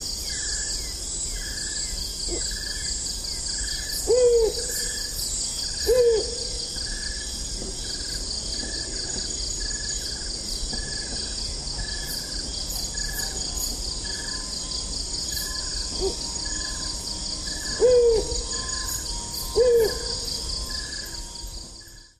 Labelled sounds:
Barred Eagle-Owl (Bubo sumatranus)
- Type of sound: song
- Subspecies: tenuifasciatus
- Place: Semenggoh forest reserve, Sarawak, Malaysia
- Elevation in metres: 30
- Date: 2011-10-01